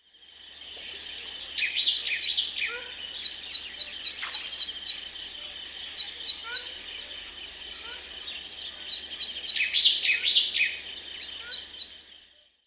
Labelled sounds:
Lemon-bellied Flyrobin (Microeca flavigaster)
- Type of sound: song
- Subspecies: flavigaster
- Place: Kakadu National Park (near Kakadu), Northern Territory, Australia
- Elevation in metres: 10
- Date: 2012-08-15 06:30